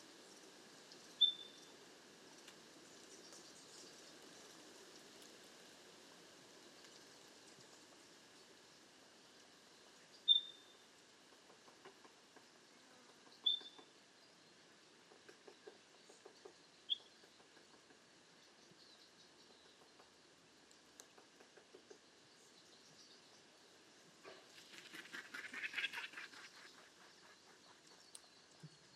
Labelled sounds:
Abert's Towhee (Melozone aberti)
- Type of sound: call